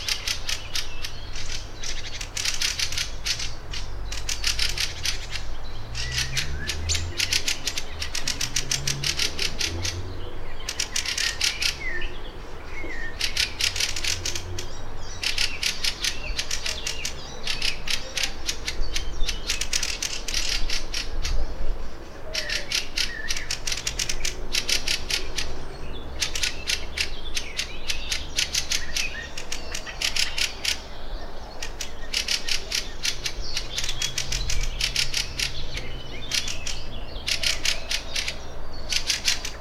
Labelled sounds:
Fieldfare (Turdus pilaris)